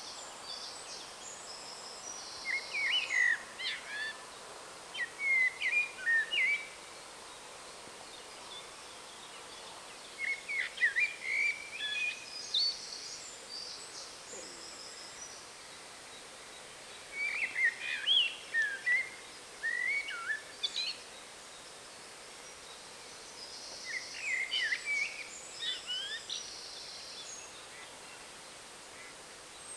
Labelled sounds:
Common Blackbird (Turdus merula)
- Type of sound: song